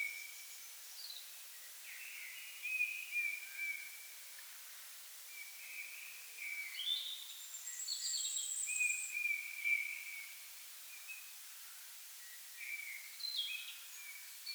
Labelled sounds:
Eurasian Bullfinch (Pyrrhula pyrrhula)